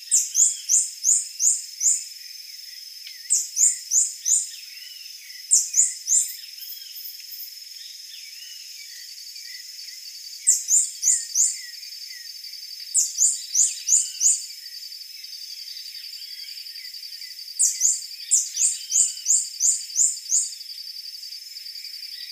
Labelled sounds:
White-chinned Sapphire (Chlorestes cyanus)
- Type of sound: song